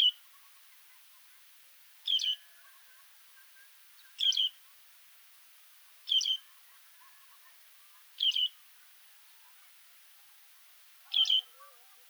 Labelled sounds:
Great Grey Shrike (Lanius excubitor)